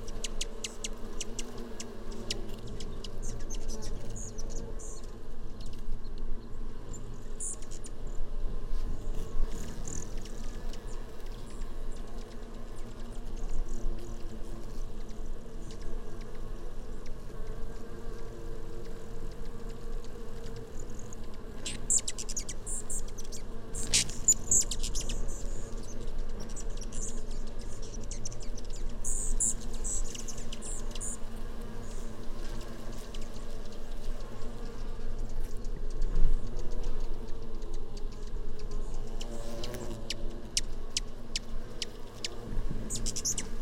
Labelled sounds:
Rufous Hummingbird (Selasphorus rufus)